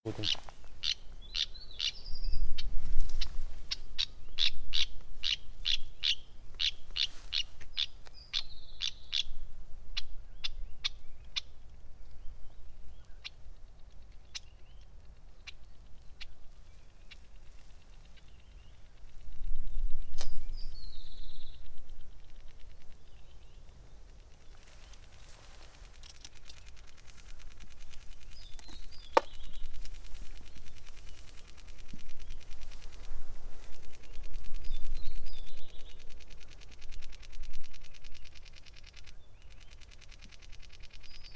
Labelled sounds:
Brown Bush Warbler (Locustella luteoventris)
- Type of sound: call, song
- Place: Emei Feng, Fujian, China
- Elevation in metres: 950
- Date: 2017-04-28 08:30